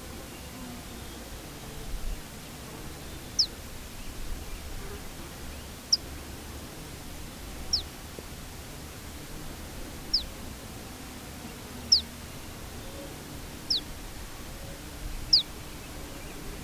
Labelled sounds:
Rufous-collared Sparrow (Zonotrichia capensis)
- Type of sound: call